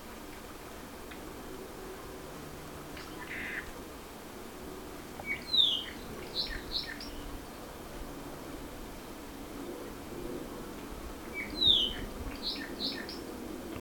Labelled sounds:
Apapane (Himatione sanguinea)